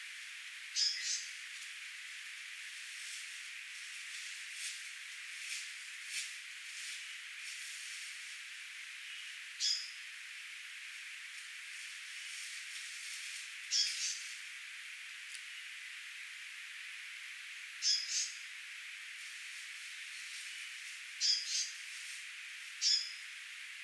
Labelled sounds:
Blue-mantled Crested Flycatcher (Trochocercus cyanomelas)
- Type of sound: call
- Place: Funo camp, Chita Forest, southern Udzungwa Scarp, Tanzania
- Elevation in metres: 896
- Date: 2019-07-06 08:56
- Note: High pass applied using Audacity